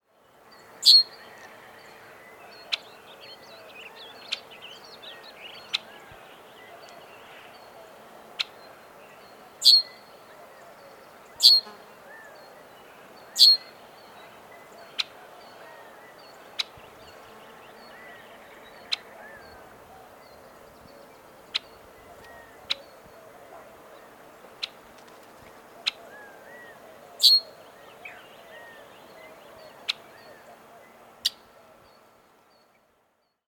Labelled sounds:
Red-winged Blackbird (Agelaius phoeniceus)
- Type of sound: call
- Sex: male
- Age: adult
- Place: Near confluence of Salt & Verde Rivers, Maricopa County, Arizona, United States
- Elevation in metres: 400
- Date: 2009-05-05 08:00